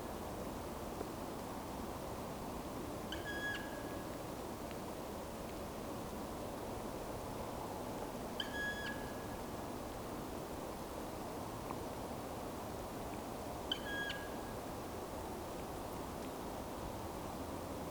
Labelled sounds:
Black Woodpecker (Dryocopus martius)